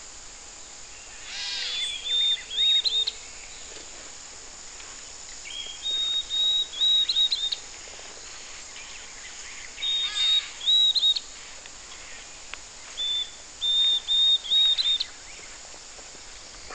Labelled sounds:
Northern Beardless Tyrannulet (Camptostoma imberbe)
- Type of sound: song
- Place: Cozumel Island, Quintana Roo, Mexico
- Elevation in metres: 0
- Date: 1998-12-01 07:00
- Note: ID certainty 90%. (Archiv. tape 71 side A track 58 seq. A)